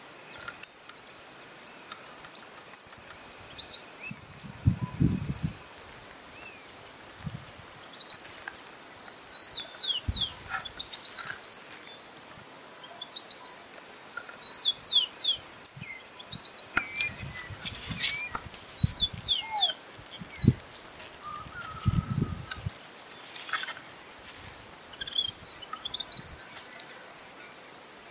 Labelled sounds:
White-naped Xenopsaris (Xenopsaris albinucha)
- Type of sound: song
- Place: Sítio Pau Preto, Potengi-CE, Ceará, Brazil
- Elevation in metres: 550
- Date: 2019-01-05 15:23